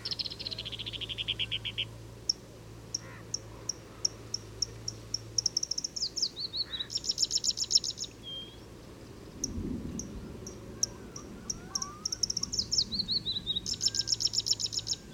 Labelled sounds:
Singing Bush Lark (Mirafra cantillans)